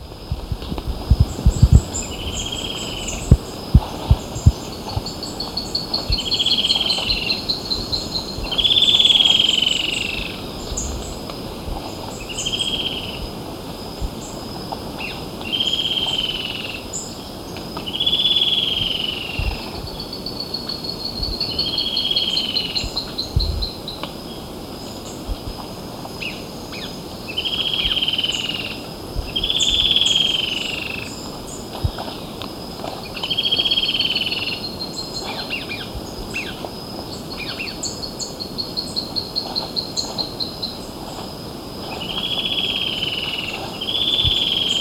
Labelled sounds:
Yellow-breasted Antwren (Herpsilochmus axillaris)